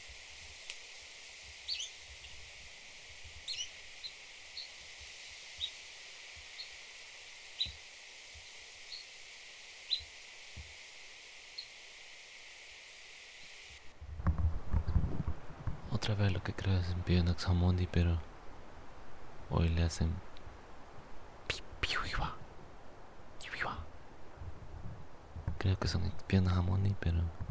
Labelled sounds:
Hammond's Flycatcher (Empidonax hammondii)
- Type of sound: call